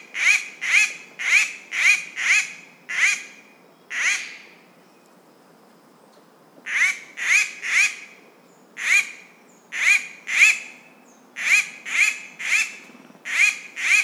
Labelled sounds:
Azure-hooded Jay (Cyanolyca cucullata)
- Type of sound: call